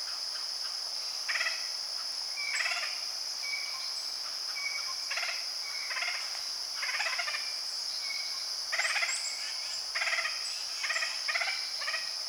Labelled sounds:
Red-headed Woodpecker (Melanerpes erythrocephalus)
- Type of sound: call